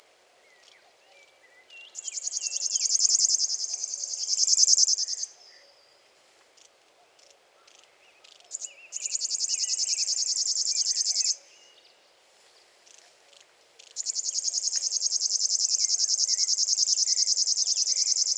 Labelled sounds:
River Warbler (Locustella fluviatilis)
- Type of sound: call, song
- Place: Hersfeld-Rotenburg (near Wildeck), Kassel, Hessen, Germany
- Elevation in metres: 220
- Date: 2022-06-01 22:00